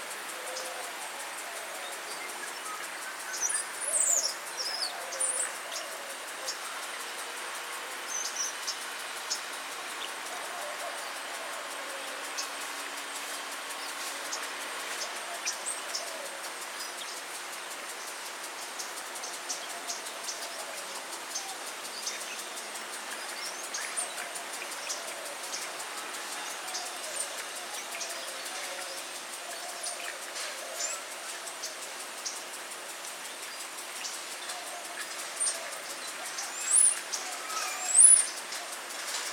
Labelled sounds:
Bronzed Cowbird (Molothrus aeneus)